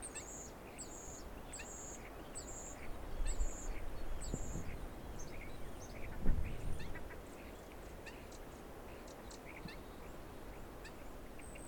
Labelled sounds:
Common Starling (Sturnus vulgaris)